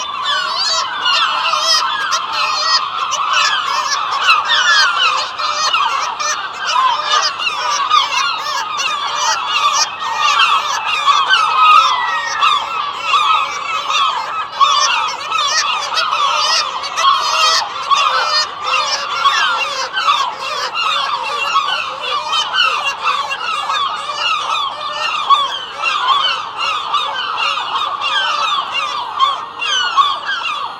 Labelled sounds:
Black-legged Kittiwake (Rissa tridactyla)
- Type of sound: call, song
- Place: Boulogne-sur-Mer, Pas-de-Calais, Nord-Pas-de-Calais Picardie, France
- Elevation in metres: 10
- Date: 2018-04-07 07:30